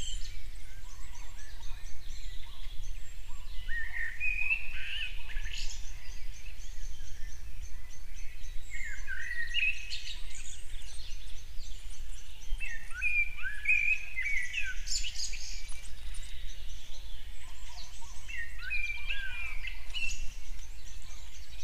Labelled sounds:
Common Blackbird (Turdus merula)
- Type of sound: song